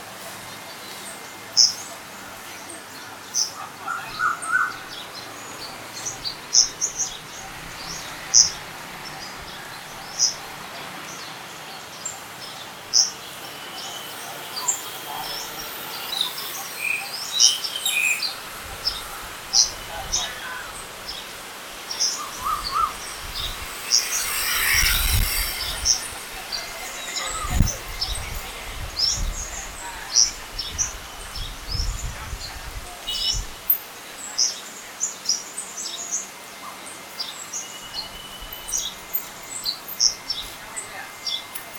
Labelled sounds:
Arctic Warbler (Phylloscopus borealis)
- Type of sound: call
- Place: Yan Nawa (near Bangkok), Sathon, Krung Thep Maha Nakhon, Thailand
- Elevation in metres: 0
- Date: 2024-04-05 10:00